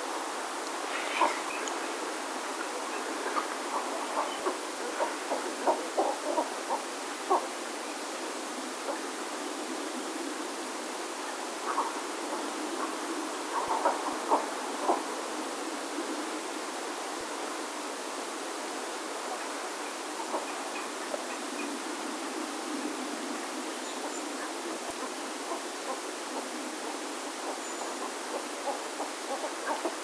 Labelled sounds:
Western Cattle Egret (Bubulcus ibis)
- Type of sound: call